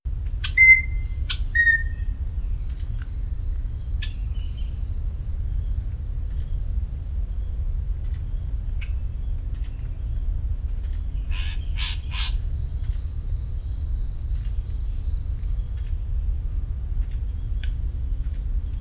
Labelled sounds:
Black-faced Antthrush (Formicarius analis)
- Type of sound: song
- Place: Pipeline Road, Soberania National Park, Panama
- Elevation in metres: 70
- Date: 2017-10-03 08:08
- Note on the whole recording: An unusual 2-note song, repeated many times during about 10 minutes. Here it is at 0:00, 0:26, 0:45, and 1:11. The lower squeaky calls were voiced by a fledgling Black-bellied Wren (see XC388752).; the high squeaky calls were voiced by a Buff-throated Saltator. Recording was noise-reduced (although some beeping from a vehicle still can be heard) and then normalized to -3 dB